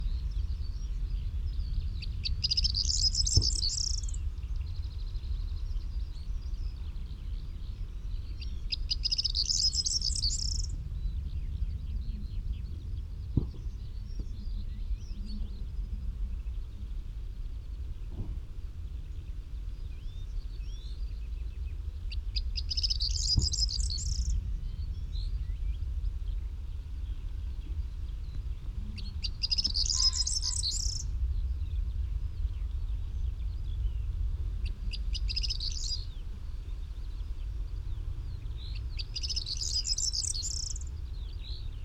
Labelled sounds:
Corn Bunting (Emberiza calandra)
- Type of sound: song
- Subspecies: calandra
- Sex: male
- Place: Ryedale District (near Helperthorpe), North Yorkshire, England, United Kingdom
- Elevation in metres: 80
- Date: 2009-04-02